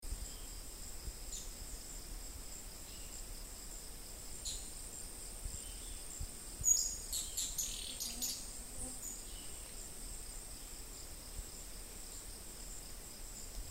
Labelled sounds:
Golden-headed Manakin (Ceratopipra erythrocephala)
- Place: Mitu. Vaupes, Colombia
- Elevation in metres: 300
- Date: 2010-12-16 10:15